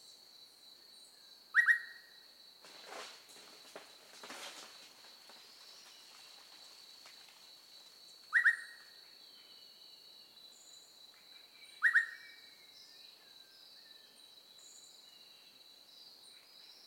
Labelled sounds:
Schwartz's Antthrush (Chamaeza turdina)